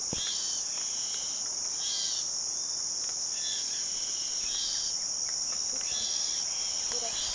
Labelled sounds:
Red-eyed Vireo (Vireo olivaceus)
- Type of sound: alarm call
- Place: Marshall Township (near Wexford), Allegheny County, Pennsylvania, United States
- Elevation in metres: 360
- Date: 2011-08-07 06:30
- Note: Not modified. State Game Land No 203 in Wexford, but no exact coordinates. Deciduous forest. The birds were alarming at an Eastern Screech-owl